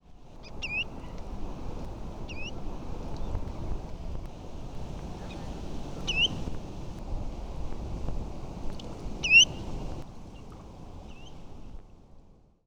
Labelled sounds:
Spotted Redshank (Tringa erythropus)
- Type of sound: flight call
- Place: Corigliano-Rossano, Province of Cosenza, Calabria, Italy
- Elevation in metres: 0
- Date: 2023-10-05 17:49